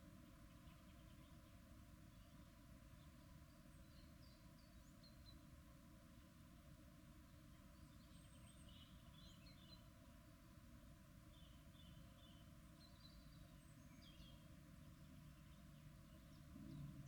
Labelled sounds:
Song Thrush (Turdus philomelos)